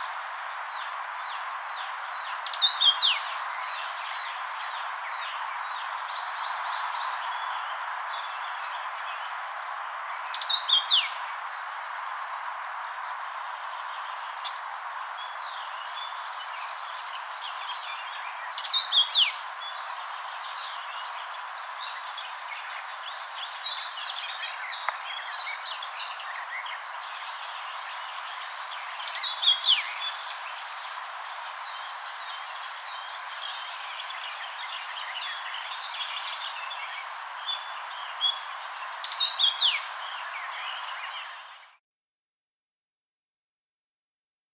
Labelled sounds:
Common Rosefinch (Carpodacus erythrinus)
- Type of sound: song